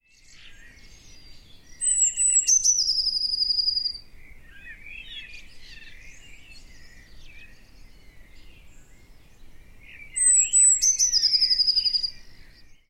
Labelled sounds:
Eurasian Blue Tit (Cyanistes caeruleus)
- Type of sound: alarm call
- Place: Bangor, North Down, Northern Ireland, United Kingdom
- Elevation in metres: 30
- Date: 2014-04-30 06:00
- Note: Blue Tits are unusual because one of the species' alarm notes is, to my ears, identical to the same phrase used by male Blue Tits as song. A longer discussion of this topic can be read at XC218741. The present recording features a Blue Tit (sex unknown) that was, for want of a better word, haranguing me as I walked along a road early in the morning. Blue Tits are very assertive and such 'bossy boots' behaviour is quite normal. I consider that Blue Tit, even more so than Great Tit (and certainly more than Coal Tit) is a self-styled look-out and will approach the source of any form of disturbance that alters the status quo of the Blue Tit neighbourhood. Background: singing Blackbirds